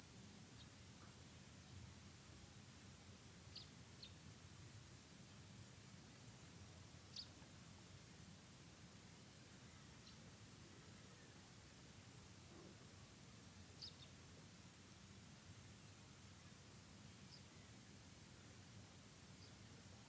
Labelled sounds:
Tawny Pipit (Anthus campestris)
- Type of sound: flight call
- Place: Kalmthout, Antwerpen, Vlaanderen, Belgium
- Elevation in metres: 20
- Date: 2020-09-12 08:00